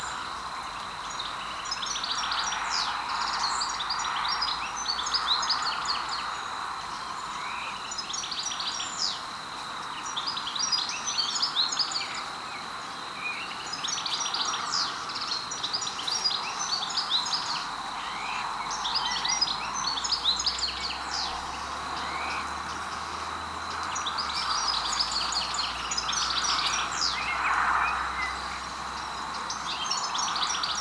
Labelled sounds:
European Goldfinch (Carduelis carduelis)
- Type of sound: song
- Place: Santiago (near Tavira), Tavira, Faro, Portugal
- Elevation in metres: 10
- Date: 2019-02-25 18:13